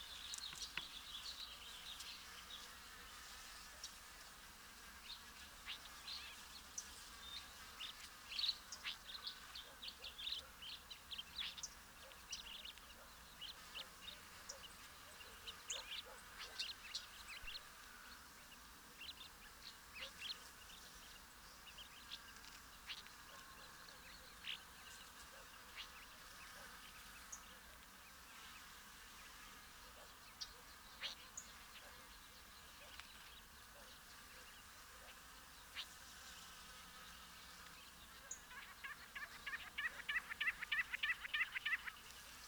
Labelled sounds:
Boucard's Wren (Campylorhynchus jocosus)